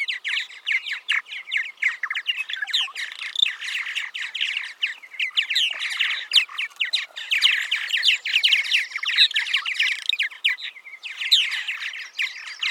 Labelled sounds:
Purple Martin (Progne subis)